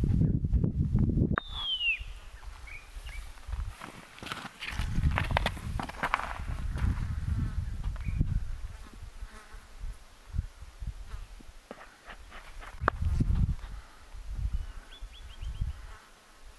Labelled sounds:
Eastern Long-billed Lark (Certhilauda semitorquata)
- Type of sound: call